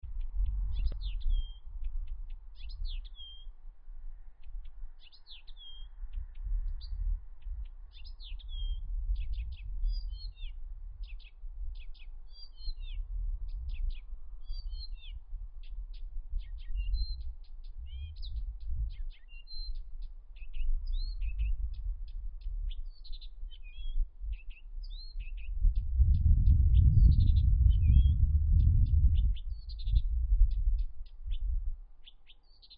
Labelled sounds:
Blyth's Reed Warbler (Acrocephalus dumetorum)
- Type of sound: song
- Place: Fridhem, Hånstaslätten, Vattholma, Sweden
- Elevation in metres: 30
- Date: 2019-05-29 23:00